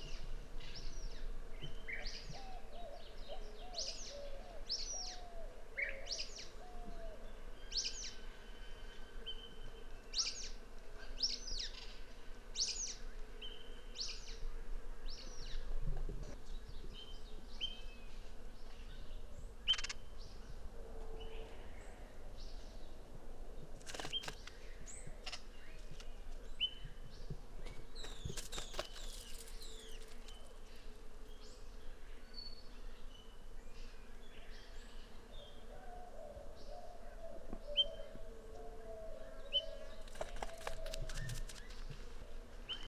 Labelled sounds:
Streak-backed Oriole (Icterus pustulatus)
- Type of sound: call